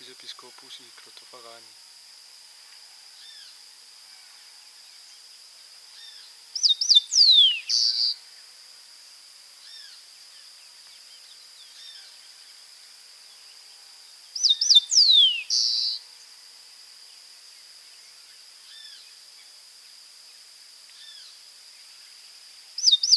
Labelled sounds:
Rufous-collared Sparrow (Zonotrichia capensis)
- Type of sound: song